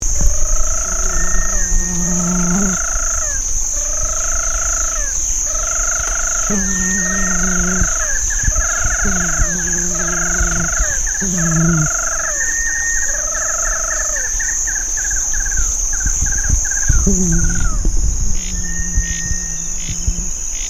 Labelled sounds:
Ash-throated Crake (Mustelirallus albicollis)
- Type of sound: call, song
- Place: São Geraldo do Araguaia, Para, Brazil
- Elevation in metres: 140
- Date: 2009-04-26 09:00